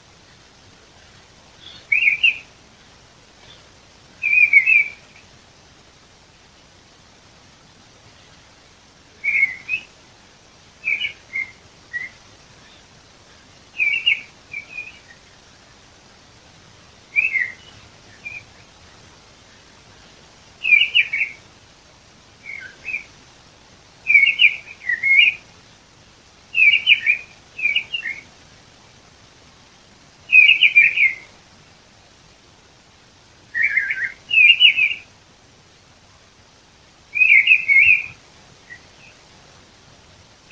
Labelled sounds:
Mistle Thrush (Turdus viscivorus)
- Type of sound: song